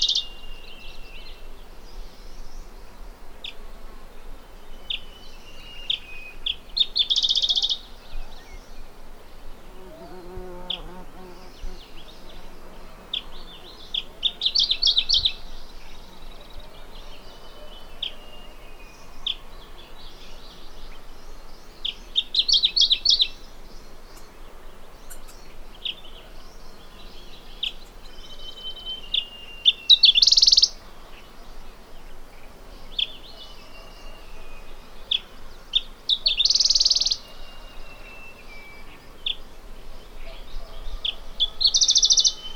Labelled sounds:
Grey-crowned Warbler (Phylloscopus tephrocephalus)